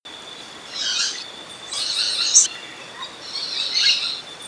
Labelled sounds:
Boat-billed Flycatcher (Megarynchus pitangua)
- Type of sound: song
- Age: adult
- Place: Silvânia, Goiás, Floresta Nacional de Silvânia., Brazil
- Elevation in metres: 950
- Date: 2022-03-11 6:27